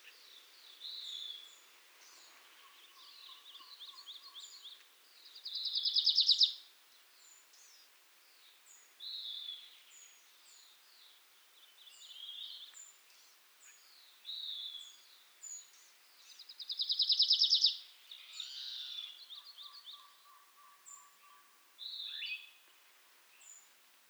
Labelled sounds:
Grace's Warbler (Setophaga graciae)